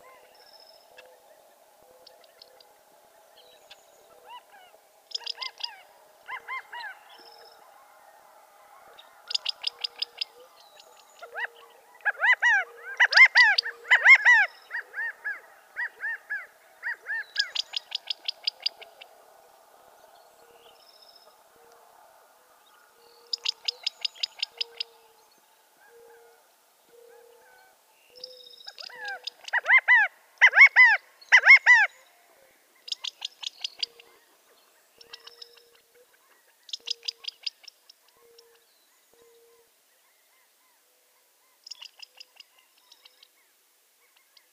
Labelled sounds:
California Quail (Callipepla californica)